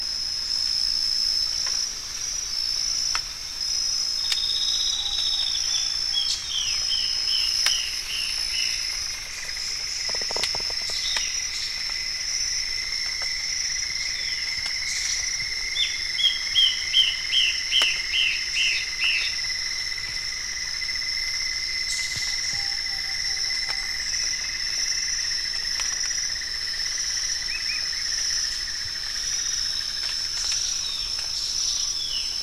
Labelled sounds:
Plain-brown Woodcreeper (Dendrocincla fuliginosa)